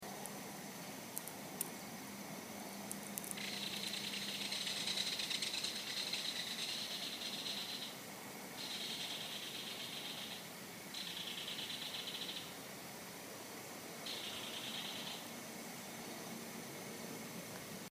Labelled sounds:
Belted Kingfisher (Megaceryle alcyon)
- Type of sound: call
- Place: Tama (near Burlington), Des Moines, Iowa, United States
- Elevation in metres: 220
- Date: 2013-10-14 18:00